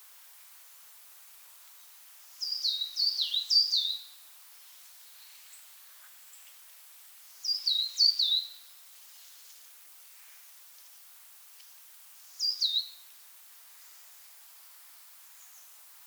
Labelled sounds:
Coal Tit (Periparus ater)